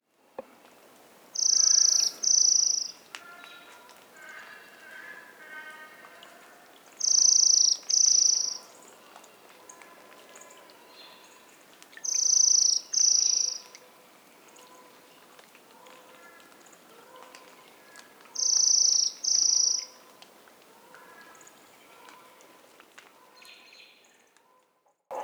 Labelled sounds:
Dark-eyed Junco (Junco hyemalis)
- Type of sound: song
- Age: adult
- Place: Milburn Road South, Cardigan, Prince Edward Island, Canada
- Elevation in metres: 30
- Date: 2022-04-10 07:48